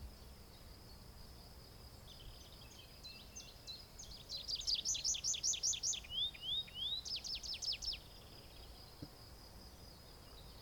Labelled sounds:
Tree Pipit (Anthus trivialis)
- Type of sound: song